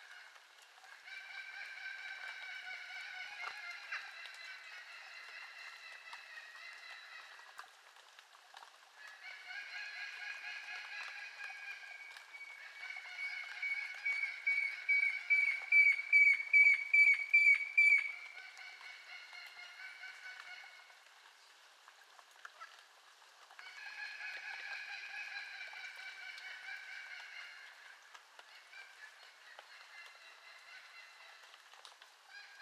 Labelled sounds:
Eared Quetzal (Euptilotis neoxenus)
- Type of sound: song